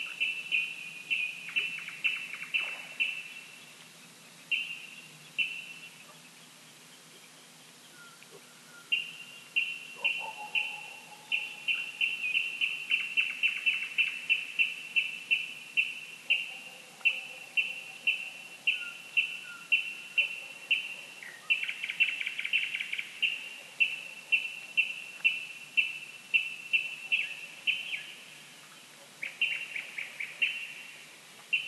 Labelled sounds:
Water Rail (Rallus aquaticus)
- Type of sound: song